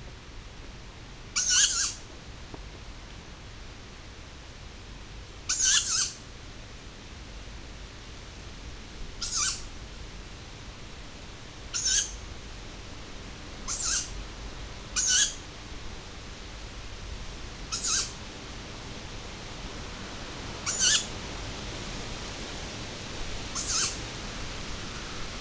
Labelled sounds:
Tawny Owl (Strix aluco)
- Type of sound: begging call